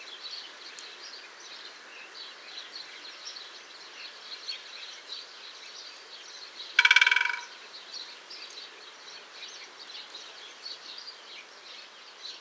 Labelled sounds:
Great Spotted Woodpecker (Dendrocopos major)
- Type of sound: drumming